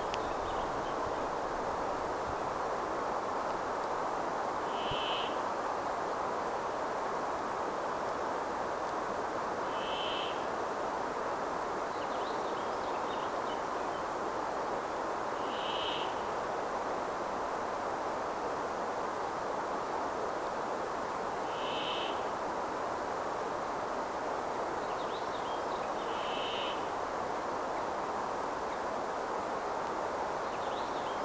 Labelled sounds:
Brambling (Fringilla montifringilla)